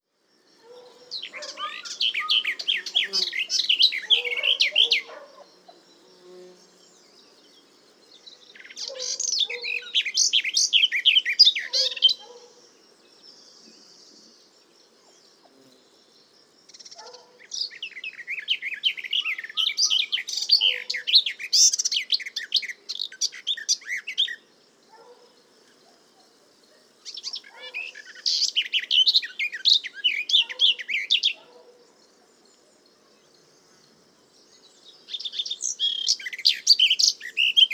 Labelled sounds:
Garden Warbler (Sylvia borin)
- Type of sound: song
- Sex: male
- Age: adult
- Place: Embalse da Fervenza, Brandomil, Zas, Galicia, Spain
- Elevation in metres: 280
- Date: 2023-06-11 12:00